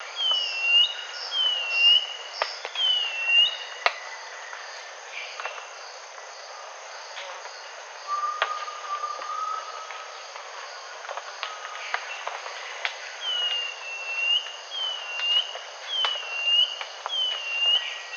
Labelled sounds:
Cinereous Mourner (Laniocera hypopyrra)
- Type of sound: song
- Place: Madre de Dios, CICRA-Los Amigos Research Station, Peru
- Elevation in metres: 280
- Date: 2010-08-23
- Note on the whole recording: canopy near edge of lowland tropical forest; same individual as XC404911; Field Number: JRS 099